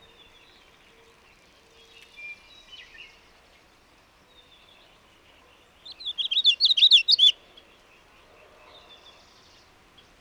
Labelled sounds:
Painted Whitestart (Myioborus pictus)
- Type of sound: song